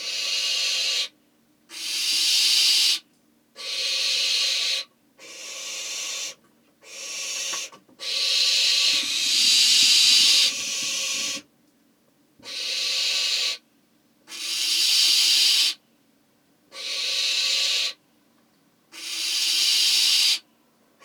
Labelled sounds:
Western Barn Owl (Tyto alba)
- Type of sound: begging call